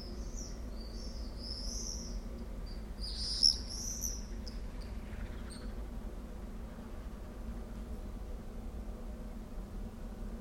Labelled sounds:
Common Swift (Apus apus)
- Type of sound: song